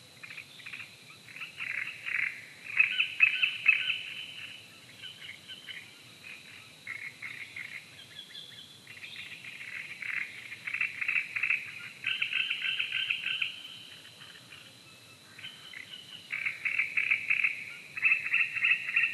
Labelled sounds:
Great Reed Warbler (Acrocephalus arundinaceus)
- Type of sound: song